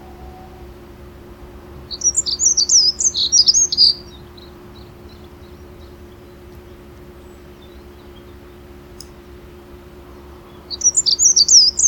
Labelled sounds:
Dunnock (Prunella modularis)
- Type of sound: song
- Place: Rhineland-Palatinate (near Ulmen), Rheinland-Pfalz, Germany
- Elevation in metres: 440
- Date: 2017-04-07 12:45